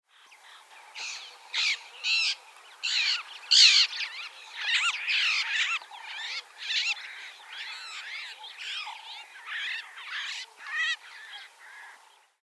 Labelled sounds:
Meves's Starling (Lamprotornis mevesii)
- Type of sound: call
- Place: Nanzhila plains, Kafue National Park, Southern Province, Zambia
- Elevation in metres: 1000
- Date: 2020-07-10